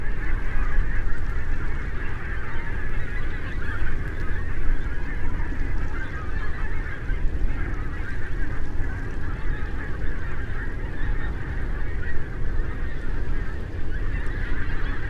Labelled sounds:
Pink-footed Goose (Anser brachyrhynchus)
- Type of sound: call, flight call
- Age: adult
- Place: Budle Bay, Northumberland, England, United Kingdom
- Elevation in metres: 0
- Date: 2019-11-08 06:25
- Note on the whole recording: Pink-footed geese call ... not filtered ... parabolic ... background noise